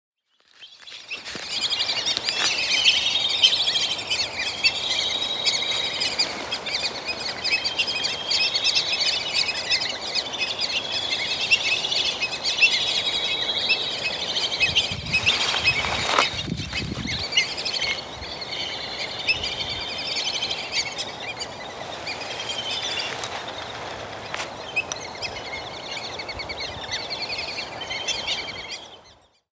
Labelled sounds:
Black-bellied Whistling Duck (Dendrocygna autumnalis)
- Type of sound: call, song
- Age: adult
- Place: Estero Llano Grande State Park, Weslaco, Hidalgo, Texas, United States
- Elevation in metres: 20
- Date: 2022-02-19 14:49
- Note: natural vocalizations from about 75 birds on a pond, same birds as XC706125